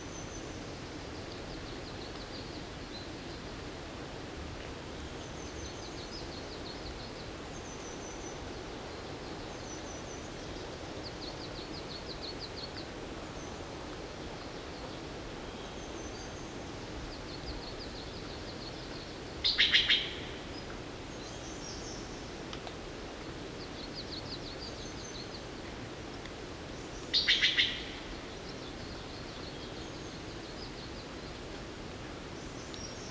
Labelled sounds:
Yellow-billed Blue Magpie (Urocissa flavirostris)
- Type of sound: call